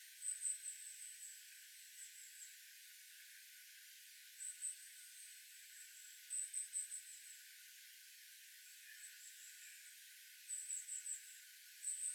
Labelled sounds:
Long-tailed Tit (Aegithalos caudatus)
- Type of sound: call